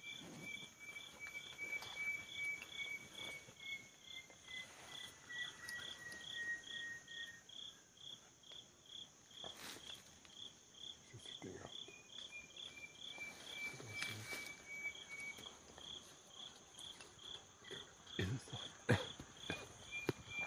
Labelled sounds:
Yellow Longbill (Macrosphenus flavicans)
- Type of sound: song